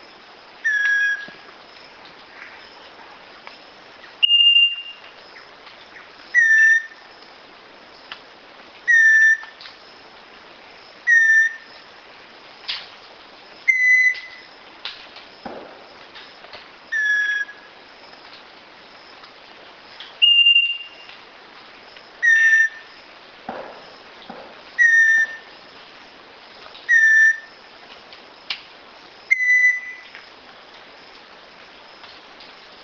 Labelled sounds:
Southern Nightingale-Wren (Microcerculus marginatus)
- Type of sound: song